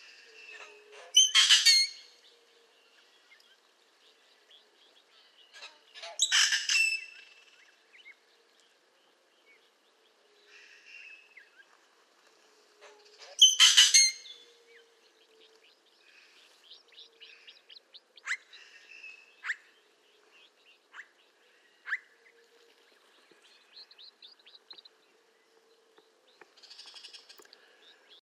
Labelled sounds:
Mexican Cacique (Cassiculus melanicterus)